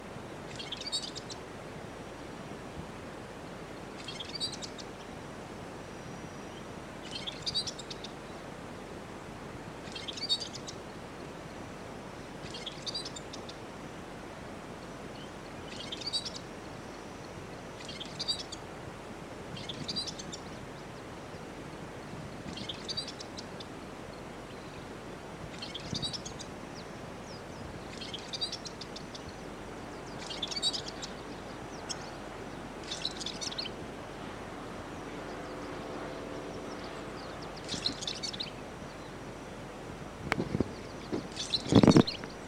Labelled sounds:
Gurney's Sugarbird (Promerops gurneyi)
- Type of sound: song
- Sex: male
- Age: adult
- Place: Paardeplaats, Lydenburg, Mpumalanga, South Africa
- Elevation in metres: 1900
- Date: 1990-12-22 10:30